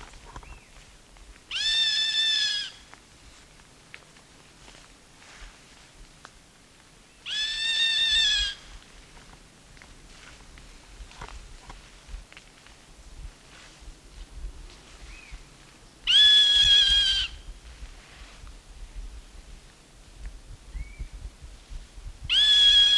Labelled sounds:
White-throated Hawk (Buteo albigula)
- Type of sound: call